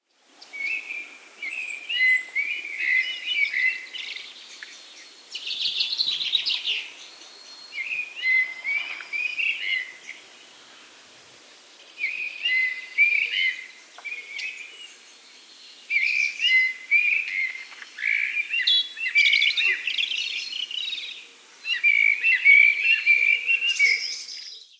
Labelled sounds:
Common Blackbird (Turdus merula)
- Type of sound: song
- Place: Serranía de Ronda (near Parauta), Málaga, Andalucía, Spain
- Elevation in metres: 1200
- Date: 2016-03-20 08:00